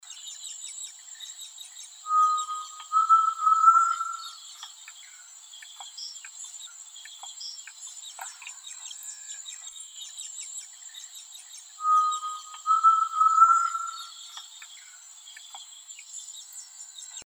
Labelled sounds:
Undulated Tinamou (Crypturellus undulatus)
- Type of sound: song
- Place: Vereda Santa Rita, Piamonte, Cauca, Colombia
- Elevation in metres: 300
- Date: 2020-07-31 09:00